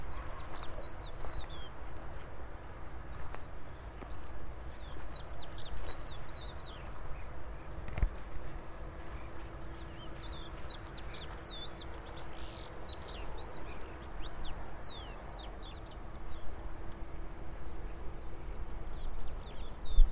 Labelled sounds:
Crested Lark (Galerida cristata)
- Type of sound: call, song
- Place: Alt Camp (near El Pla de Santa Maria), Tarragona, Catalunya, Spain
- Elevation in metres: 320
- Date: 2020-09-24 08:30